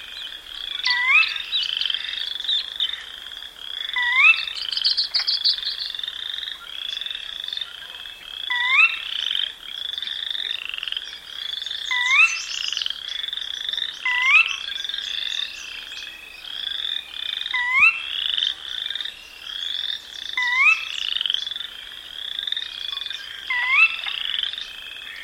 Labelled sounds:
Sora (Porzana carolina)